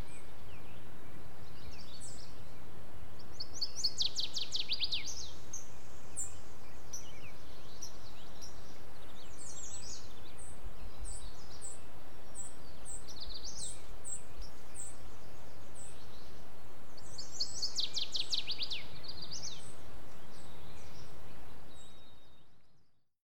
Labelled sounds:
Northern Waterthrush (Parkesia noveboracensis)
- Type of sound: song